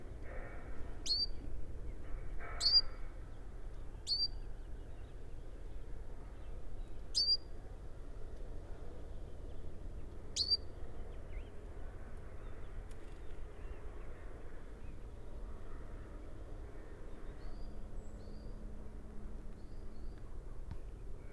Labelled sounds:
Great Tit (Parus major)
- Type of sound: call
- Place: Ryedale District (near Helperthorpe), North Yorkshire, England, United Kingdom
- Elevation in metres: 80
- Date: 2017-02-14 09:15